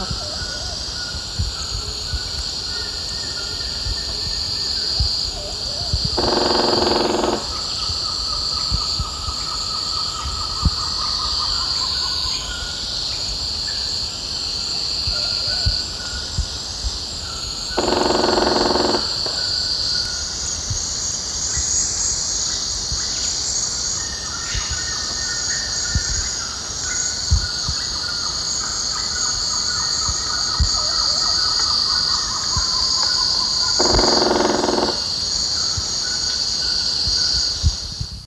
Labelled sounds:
Chestnut Woodpecker (Celeus elegans)